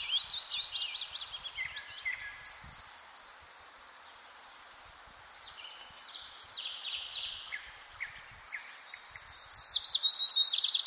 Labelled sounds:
Willow Warbler (Phylloscopus trochilus)
- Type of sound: song